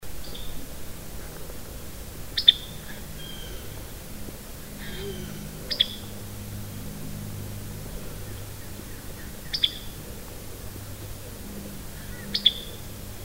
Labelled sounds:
Summer Tanager (Piranga rubra)
- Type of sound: call
- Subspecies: rubra
- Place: Smith Bend, Yuchi Wildlife Management Area, Tennessee, United States
- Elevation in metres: 200
- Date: 2011-06-05